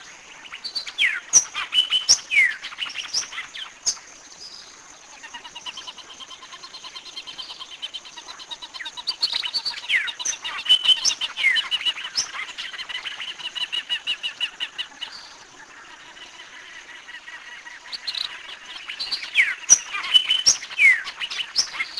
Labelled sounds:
Olivaceous Saltator (Saltator olivascens)
- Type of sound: song
- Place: Altamira, Barinas, Venezuela
- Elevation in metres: 120
- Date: 2005-03-11 00:00